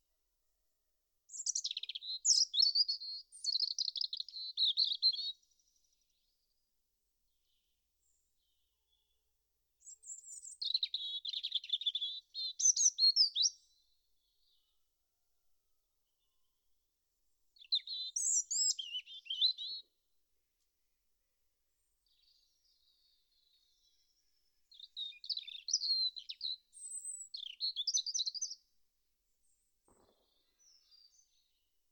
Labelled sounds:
European Robin (Erithacus rubecula)
- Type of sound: song